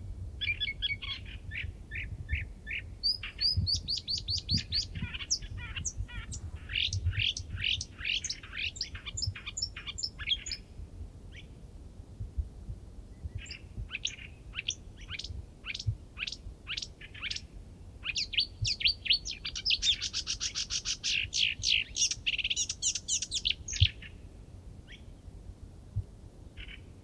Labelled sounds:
Marsh Warbler (Acrocephalus palustris)
- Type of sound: song